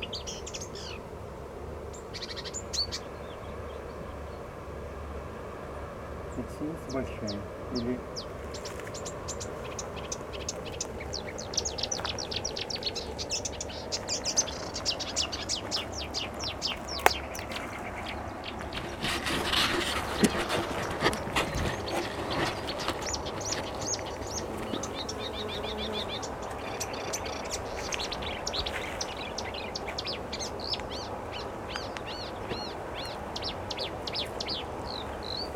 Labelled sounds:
Marsh Warbler (Acrocephalus palustris)
- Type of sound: song